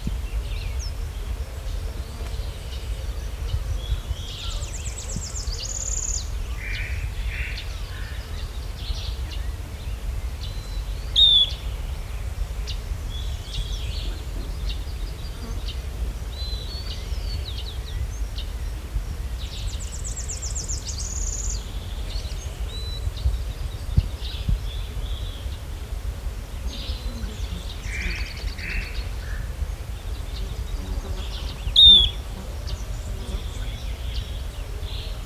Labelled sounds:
Rufous Casiornis (Casiornis rufus)
- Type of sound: call